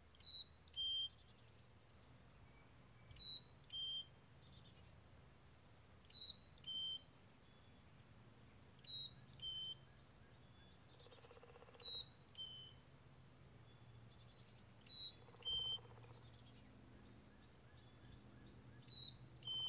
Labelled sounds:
Carolina Chickadee (Poecile carolinensis)